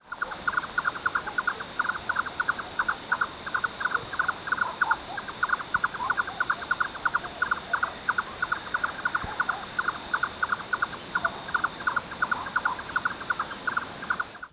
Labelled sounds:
Red-necked Nightjar (Caprimulgus ruficollis)
- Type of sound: song
- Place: Torre D'Aires, Luz de Tavira, Tavira, Faro District, Portugal
- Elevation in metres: 0
- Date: 2022-06-09 21:28